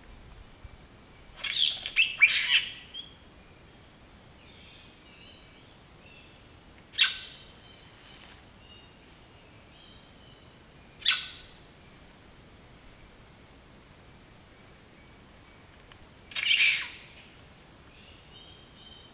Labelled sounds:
Tooth-billed Bowerbird (Scenopoeetes dentirostris)
- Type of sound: song